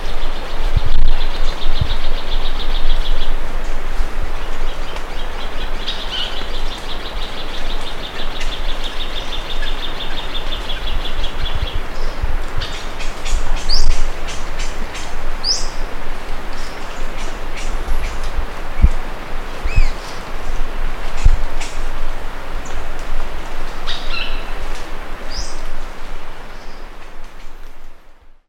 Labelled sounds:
Salvadori's Antwren (Myrmotherula minor)
- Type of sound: call